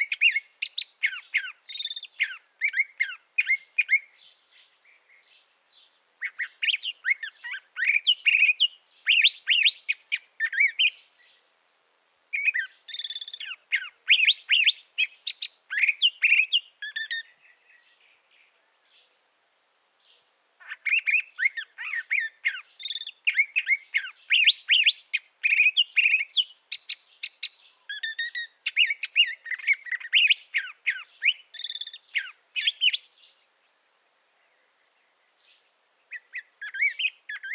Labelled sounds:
Curve-billed Thrasher (Toxostoma curvirostre)
- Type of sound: song